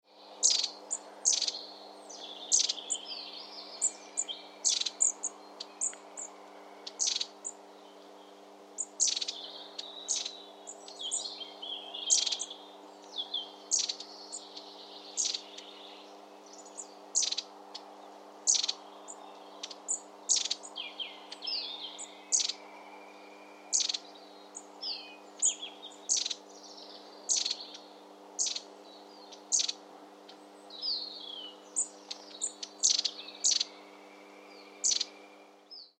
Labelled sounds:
Long-tailed Tit (Aegithalos caudatus)
- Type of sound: tsirup call
- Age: adult
- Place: Camiño das Novais Covas- Vilardesilva, Rubiá, Galicia, Spain
- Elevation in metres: 440
- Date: 2023-04-03 15:00